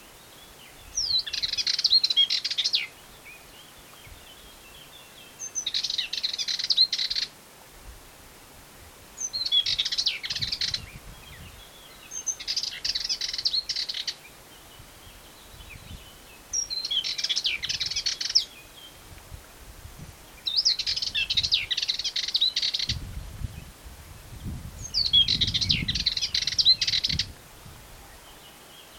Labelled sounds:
Sardinian Warbler (Curruca melanocephala)
- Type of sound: song
- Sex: male
- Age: adult
- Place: Vrbnik, Island Krk, Croatia
- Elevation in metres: 20
- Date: 2023-06-02 08:00